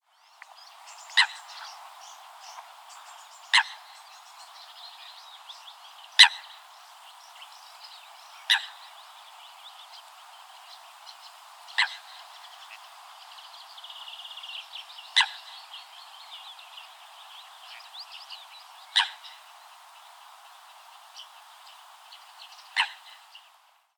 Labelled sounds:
Eurasian Coot (Fulica atra)
- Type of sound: call
- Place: Angelteich Ruesdorfer Moor, Heide, Schleswig-Holstein, Germany
- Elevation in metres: 1
- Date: 2011-06-05
- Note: at a pond in a degenerated bog with shrubs